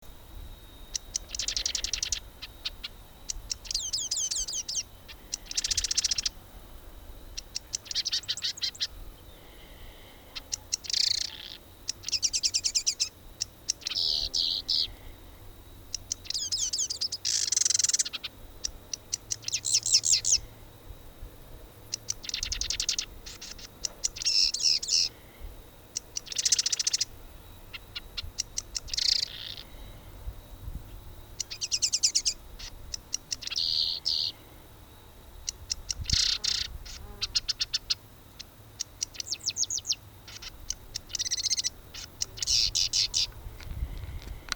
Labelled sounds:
Grass Wren (Cistothorus platensis)
- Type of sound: call, song
- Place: Montaña de Isopo, Honduras
- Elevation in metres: 1400
- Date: 2016-04-24 09:30